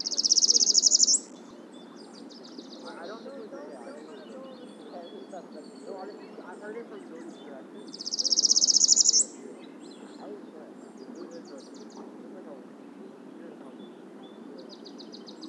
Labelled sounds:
Northern Parula (Setophaga americana)
- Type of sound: song